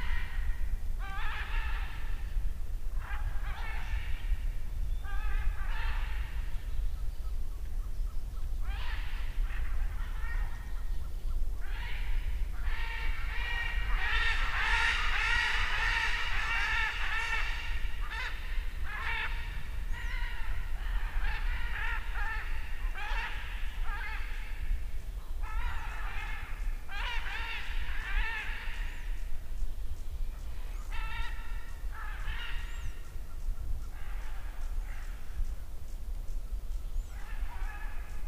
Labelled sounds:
Military Macaw (Ara militaris)
- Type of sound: alarm call